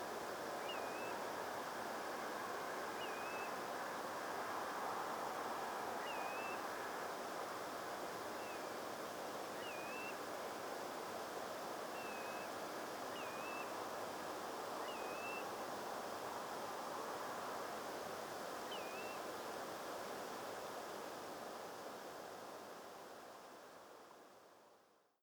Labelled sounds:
Grey Plover (Pluvialis squatarola)
- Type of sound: nocturnal flight call